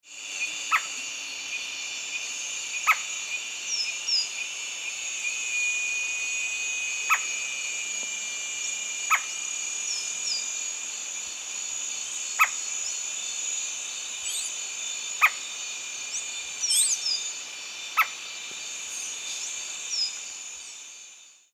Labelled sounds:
Pompadour Cotinga (Xipholena punicea)
- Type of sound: call
- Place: Régina, Montagne tortue, French Guiana
- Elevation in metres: 60
- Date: 2010-09-09